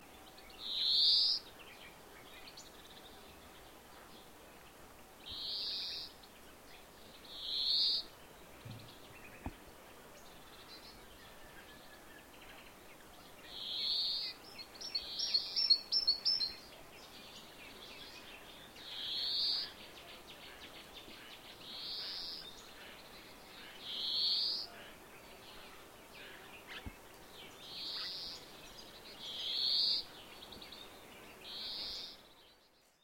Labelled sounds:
European Greenfinch (Chloris chloris)
- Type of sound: song
- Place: Réserve naturelle des Marais du Vigueiras, Camargue, France
- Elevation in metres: 0
- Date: 2021-04-20 12:00